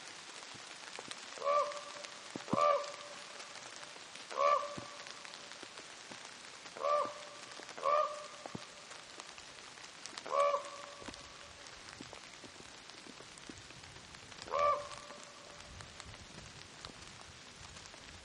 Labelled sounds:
Northern Raven (Corvus corax)
- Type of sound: call